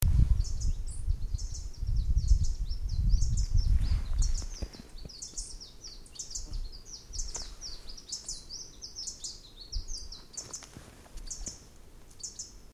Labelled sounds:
Yellow-crowned Whitestart (Myioborus flavivertex)
- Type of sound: song
- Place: RNA El Dorado, Sierra de Santa Marta, Magdalena, Colombia
- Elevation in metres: 1800